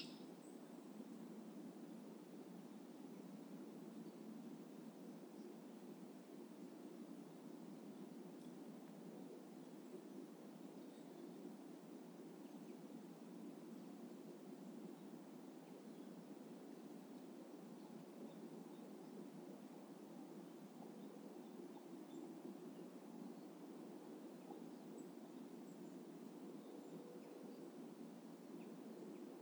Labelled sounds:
Marsh Tit (Poecile palustris)
- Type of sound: call